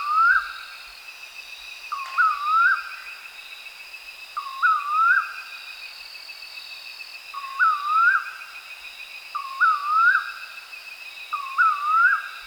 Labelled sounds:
Silky-tailed Nightjar (Antrostomus sericocaudatus)
- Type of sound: song